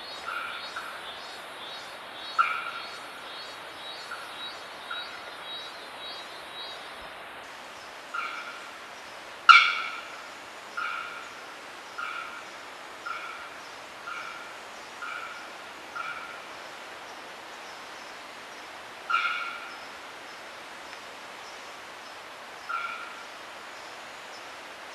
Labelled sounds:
Bearded Bellbird (Procnias averano)